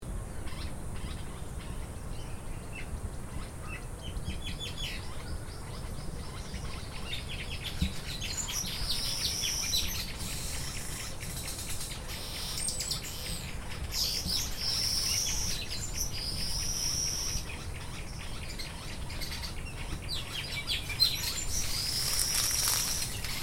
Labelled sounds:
Village Weaver (Ploceus cucullatus)
- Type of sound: song
- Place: Mbam et Djerem National Park, starting point in the bank of the river, Cameroon
- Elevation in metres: 750
- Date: 2019-03-07 11:00
- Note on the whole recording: Same male as XC468046: but in this case in a longer cut . This is the 2 cut. Same recording distance